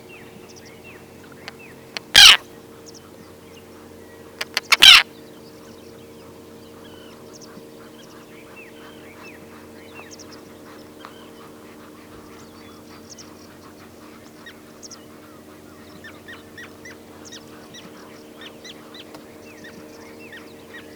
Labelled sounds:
Common Tern (Sterna hirundo)